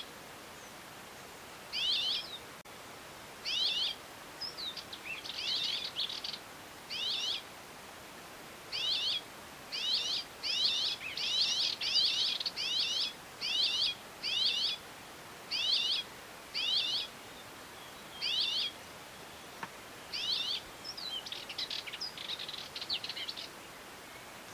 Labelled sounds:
Rock Sparrow (Petronia petronia)
- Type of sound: call